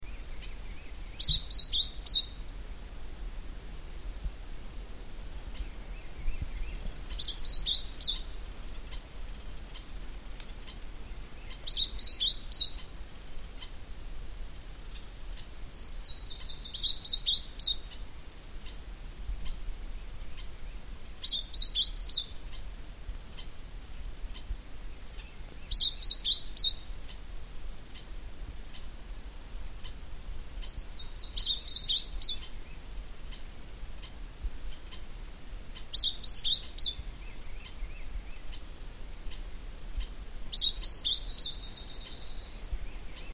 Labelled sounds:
Blackish-blue Seedeater (Amaurospiza moesta)
- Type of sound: song
- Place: Gleba maior Reserva Biológica Estadual do Sassafrás, Doutor Pedrinho, Santa Catarina, Brazil
- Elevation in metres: 920
- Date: 2008-08-17
- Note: Adult male in a dense bamboo